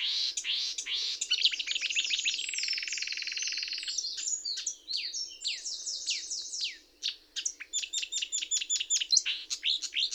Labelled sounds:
Marsh Warbler (Acrocephalus palustris)
- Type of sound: song